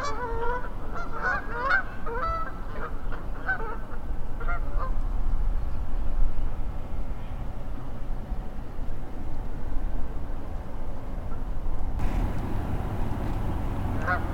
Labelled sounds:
Canada Goose (Branta canadensis)
- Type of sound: call